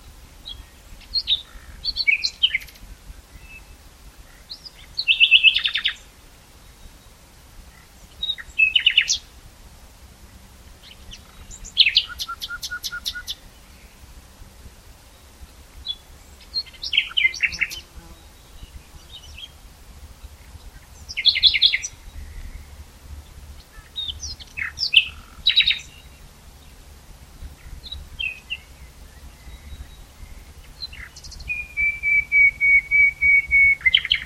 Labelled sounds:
Common Nightingale (Luscinia megarhynchos)
- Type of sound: song